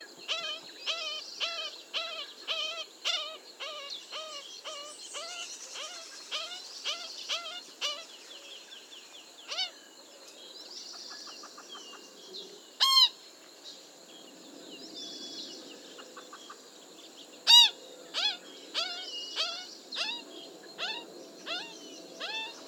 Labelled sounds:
Least Grebe (Tachybaptus dominicus)
- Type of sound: call
- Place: San Pablo Etla, San Pablo Etla, Oaxaca, Mexico
- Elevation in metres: 1700
- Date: 2021-07-06 08:00